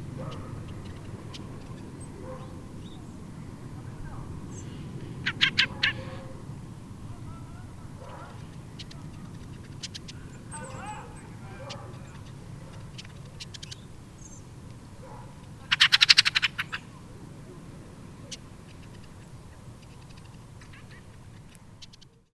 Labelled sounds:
Fieldfare (Turdus pilaris)
- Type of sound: call